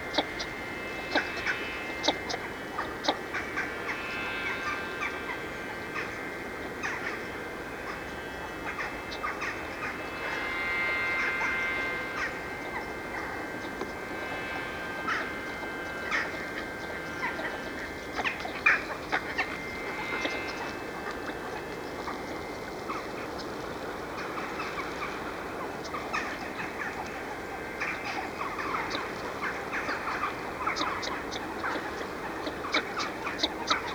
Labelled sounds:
Northern Shoveler (Spatula clypeata)